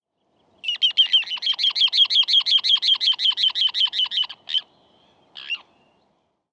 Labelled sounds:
Little Ringed Plover (Charadrius dubius)
- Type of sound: alarm call
- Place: Långviksskatan, Umeå kommun, Västerbottens län, Sweden
- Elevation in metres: 0
- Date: 2021-05-19 19:00